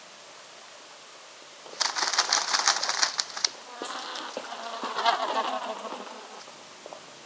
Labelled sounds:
Griffon Vulture (Gyps fulvus)
- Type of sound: wing beats
- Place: Parque Nacional de Monfragüe (near Torrejón el Rubio), Cáceres, Extremadura, Spain
- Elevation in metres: 260
- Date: 2018-07-01 07:00